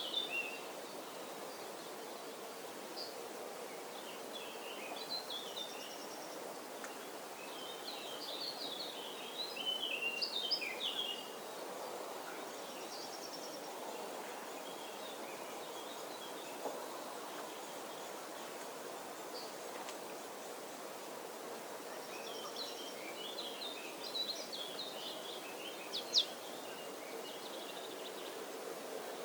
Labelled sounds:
Eurasian Blackcap (Sylvia atricapilla)